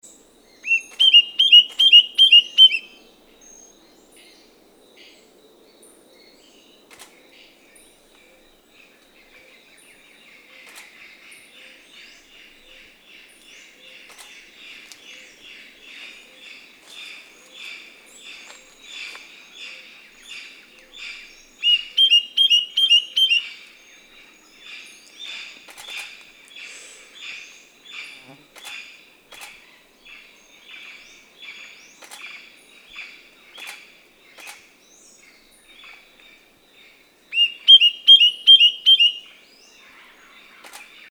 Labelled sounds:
Willis's Antbird (Cercomacroides laeta)
- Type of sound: song
- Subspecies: sabinoi
- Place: Santa Rita, Paraíba, Brazil
- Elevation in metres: 20
- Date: 2016-04-02 06:00